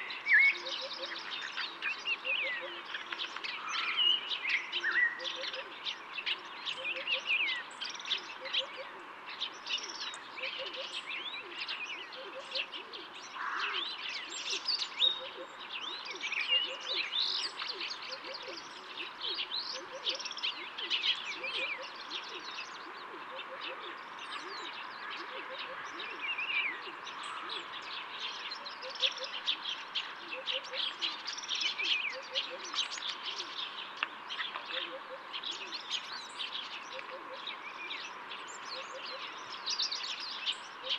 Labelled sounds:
Tibetan Blackbird (Turdus maximus)
- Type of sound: song